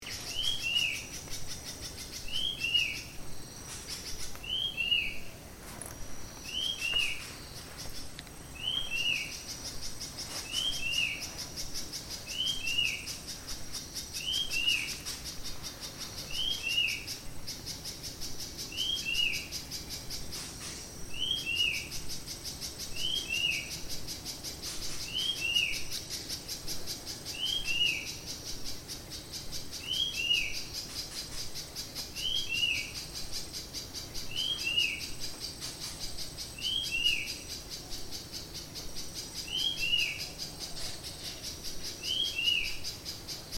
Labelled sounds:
Black-naped Monarch (Hypothymis azurea)
- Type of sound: song
- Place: Protection forest, forest interior, 6 point count, Laos university demostration forest, Vientiane Prefecture, Laos
- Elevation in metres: 240
- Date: 2018-11-09 07:00
- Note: Same male as XC497011, 6 cut